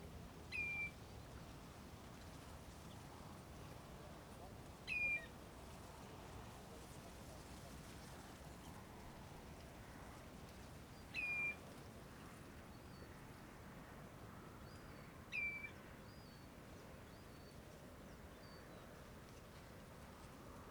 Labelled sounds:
Common Redshank (Tringa totanus)
- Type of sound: call
- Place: Gmina Rydzyna (near Dąbcze), leszczyński, wielkopolskie, Poland
- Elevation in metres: 90
- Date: 2020-08-14 18:10